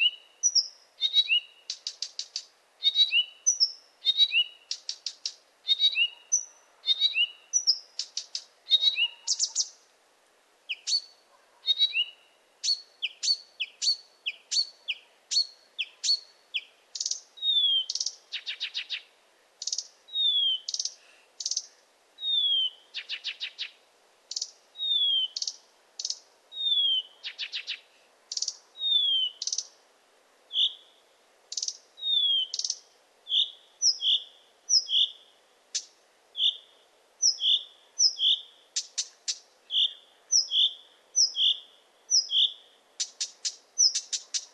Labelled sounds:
Blyth's Reed Warbler (Acrocephalus dumetorum)
- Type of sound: song